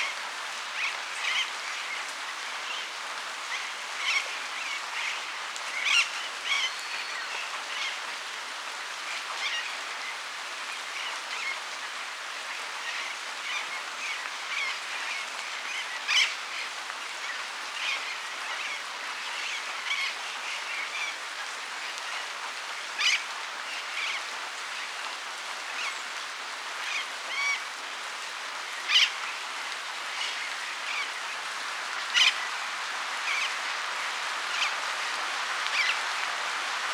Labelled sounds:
Austral Parakeet (Enicognathus ferrugineus)